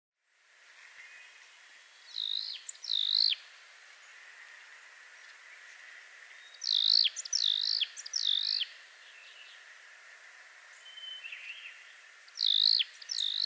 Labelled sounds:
Mexican Chickadee (Poecile sclateri)
- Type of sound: call, song
- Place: Road 42D, Chiricahua Mountains, Arizona, United States
- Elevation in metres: 2400
- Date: 2013-04-22 08:52
- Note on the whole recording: a variety of calls from several birds